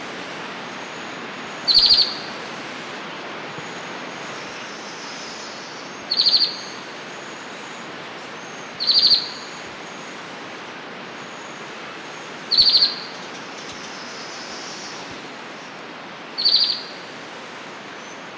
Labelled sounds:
Orange-bellied Euphonia (Euphonia xanthogaster)
- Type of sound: call
- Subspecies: brevirostris
- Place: Lower escalera, Bolivar, Venezuela
- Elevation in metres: 200
- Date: 2002-07-26 10:00
- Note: ID certainty 100%. (Archiv. tape 153 side B track 18 seq. A)